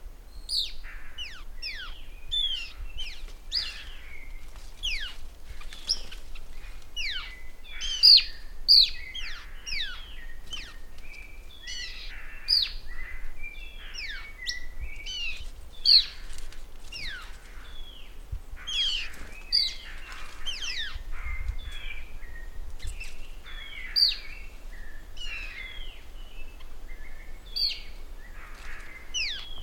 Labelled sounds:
Dot-winged Antwren (Microrhopias quixensis)
- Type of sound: alarm call, call
- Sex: female, male
- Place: Sinop, Mato Grosso, Brazil
- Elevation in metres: 340
- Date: 2021-10-09 07:30